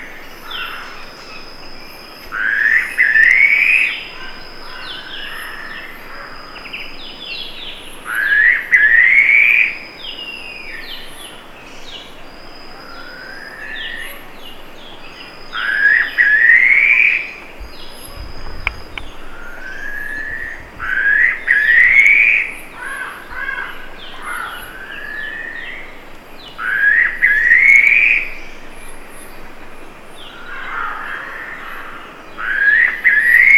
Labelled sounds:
Black-faced Pitta (Pitta anerythra)
- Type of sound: song